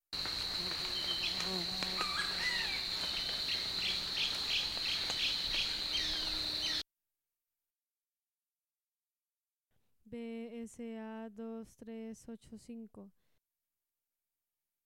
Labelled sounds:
Scaly-breasted Woodpecker (Celeus grammicus)
- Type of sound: song
- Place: Caquetá, Solano, PNN Chiribiquete, Sararamano, Colombia
- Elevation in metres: 350
- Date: 2000-01-04